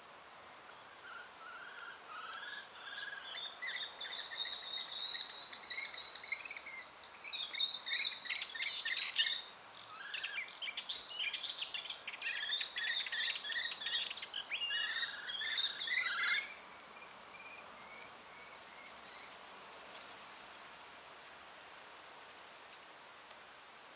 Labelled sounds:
Common Kestrel (Falco tinnunculus)
- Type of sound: call
- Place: Rougon, Alpes-de-Haute-Provence, Provence-Alpes-Côte d'Azur, France
- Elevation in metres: 1100
- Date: 2019-07-05 16:30
- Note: Young birds are in the rock face